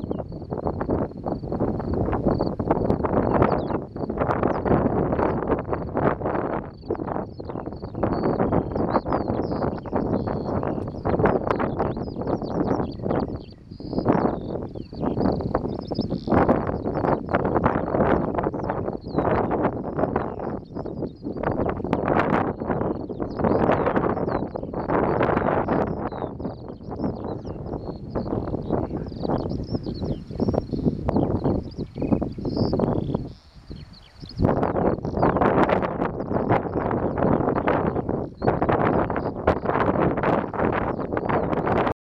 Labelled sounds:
Whinchat (Saxicola rubetra)
- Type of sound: song